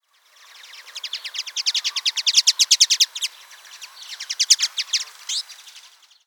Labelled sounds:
Twite (Linaria flavirostris)
- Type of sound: flight call
- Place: Træna, Nordland, Norway
- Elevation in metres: 0
- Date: 2015-05-23 06:00